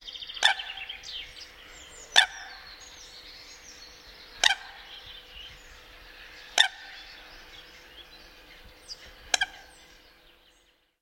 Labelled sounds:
Eurasian Coot (Fulica atra)
- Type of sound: call
- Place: Juurikkajärvi, Jyväskylä, Central Finland, Finland
- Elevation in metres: 80
- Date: 2009-05-31 07:00